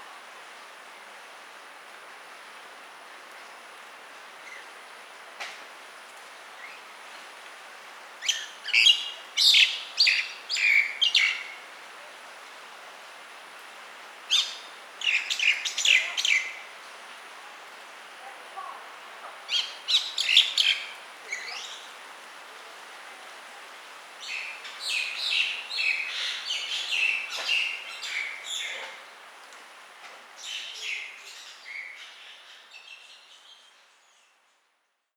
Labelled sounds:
Common Myna (Acridotheres tristis)
- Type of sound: song